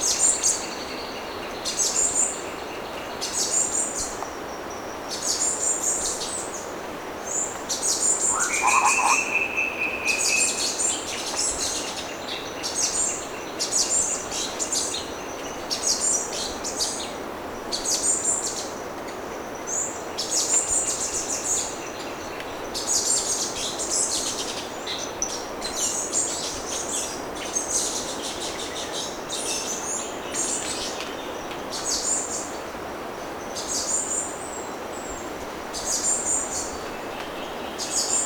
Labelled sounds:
Ochre-breasted Tanager (Chlorothraupis stolzmanni)